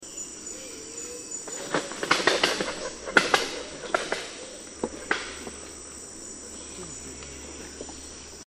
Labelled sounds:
Victoria Crowned Pigeon (Goura victoria)
- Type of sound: wing sound
- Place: Nimbokrang, Papua, New Guinea, Indonesia
- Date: 2009-07-15